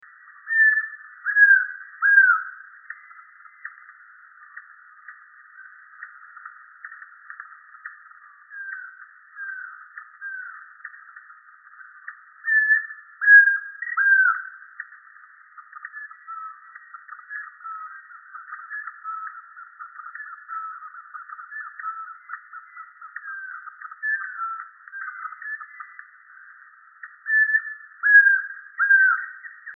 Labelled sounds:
Black-throated Trogon (Trogon rufus)
- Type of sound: song
- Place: Pipeline Road, Colon, Panama
- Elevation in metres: 100
- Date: 2005-06-02